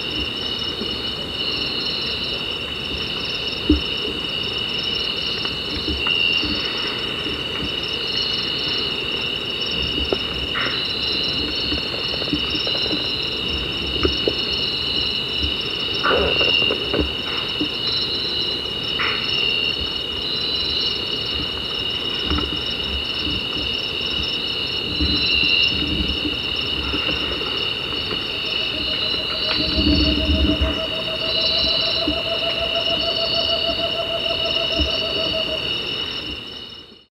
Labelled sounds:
Cinnamon Screech Owl (Megascops petersoni)
- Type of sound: song